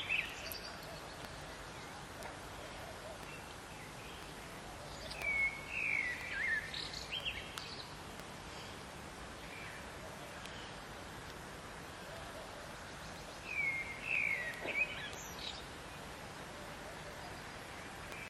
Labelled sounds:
Common Blackbird (Turdus merula)
- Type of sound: song